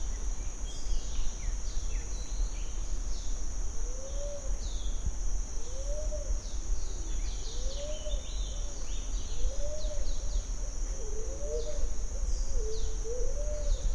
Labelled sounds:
Little Cuckoo-Dove (Macropygia ruficeps)
- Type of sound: song